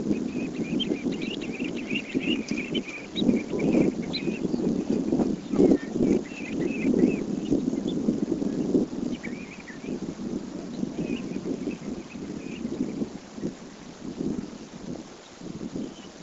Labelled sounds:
Dunlin (Calidris alpina)